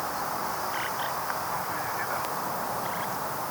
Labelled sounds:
Ring Ouzel (Turdus torquatus)
- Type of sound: flight call
- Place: Leusden, Leusden, Utrecht, Netherlands
- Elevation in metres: 10
- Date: 2021-10-29 10:40